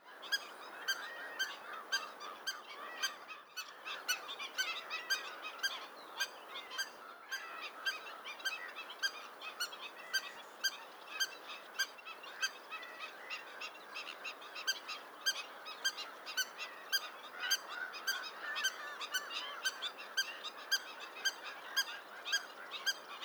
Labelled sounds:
Spur-winged Lapwing (Vanellus spinosus)
- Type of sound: alarm call
- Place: Technopôle, Dakar, Senegal
- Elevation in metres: 0
- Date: 2019-04-08 09:30